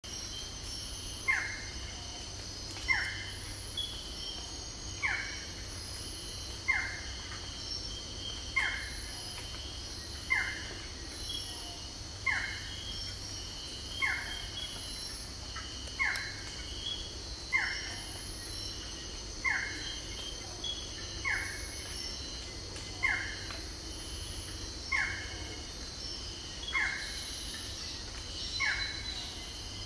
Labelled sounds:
Barred Forest Falcon (Micrastur ruficollis)
- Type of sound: call
- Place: Centro de Investigación y Conservación de Río Los Amigos (CICRA), Peru
- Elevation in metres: 260
- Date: 2018-06-22 07:00